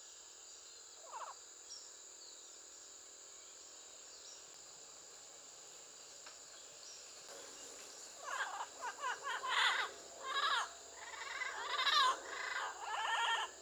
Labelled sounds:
Yellow-headed Amazon (Amazona oratrix)
- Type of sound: call